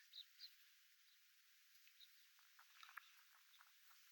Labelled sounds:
Richard's Pipit (Anthus richardi)
- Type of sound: call
- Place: AIRPORT CASTRES MAZAMET (near Labruguière), Tarn, Occitanie, France
- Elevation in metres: 240
- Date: 2019-04-13 16:05